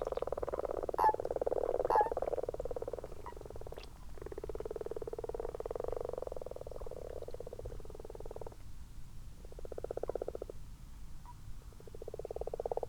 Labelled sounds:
Common Frog (Rana temporaria)
- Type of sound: advertisement call